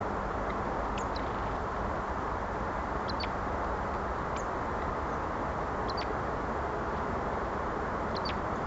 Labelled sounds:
Marsh Tit (Poecile palustris)
- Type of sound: call
- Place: Cheboksary, Russian Federation
- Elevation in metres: 140
- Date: 2012-11-08 13:00
- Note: in Oak Forest during feeding